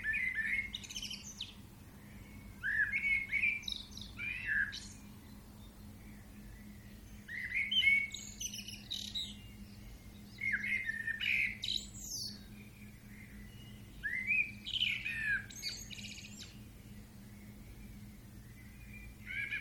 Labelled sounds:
Common Blackbird (Turdus merula)
- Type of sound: song